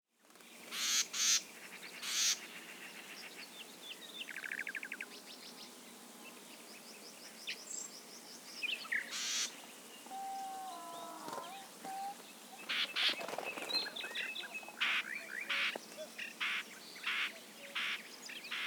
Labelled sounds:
Common Whitethroat (Curruca communis)
- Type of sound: call
- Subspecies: icterops
- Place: Darkesh, Maneh Va Samalqan, North Khorasan Province, Iran
- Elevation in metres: 1200
- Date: 2022-04-30 09:35